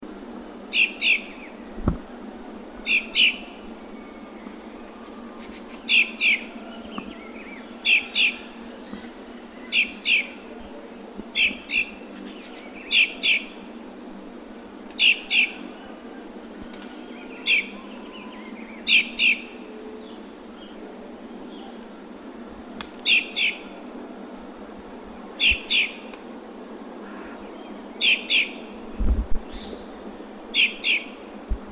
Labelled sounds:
Pale-breasted Thrush (Turdus leucomelas)
- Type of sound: call
- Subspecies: leucomelas
- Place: Três Lagoas, Mato Grosso do Sul, Brazil
- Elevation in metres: 320
- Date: 2011-09-13 07:00
- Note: FNJV 29917 - Casa da Floresta